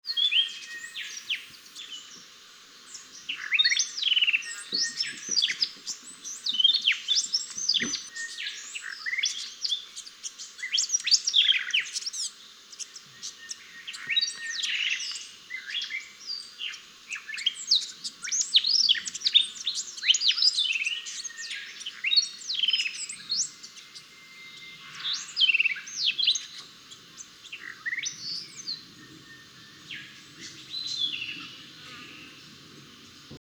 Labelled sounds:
Mountain Thornbill (Acanthiza katherina)
- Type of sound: song
- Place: Mt Lewis, Atherton Tableland, Qld, Australia
- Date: 2011-12-23 11:58